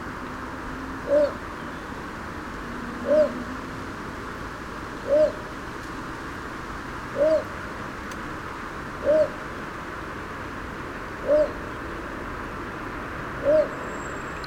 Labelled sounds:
Little Bittern (Ixobrychus minutus)
- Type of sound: song evening